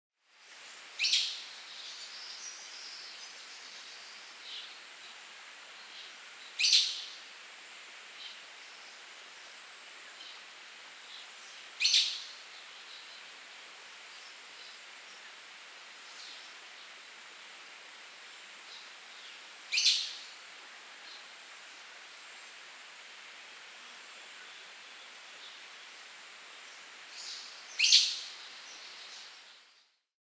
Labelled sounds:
White-bellied Cuckooshrike (Coracina papuensis)
- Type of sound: call
- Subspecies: perpallida
- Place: Kunua, lower Aiope R, Autonomous Region of Bougainville, Papua New Guinea
- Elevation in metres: 30
- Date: 2019-10-14 08:00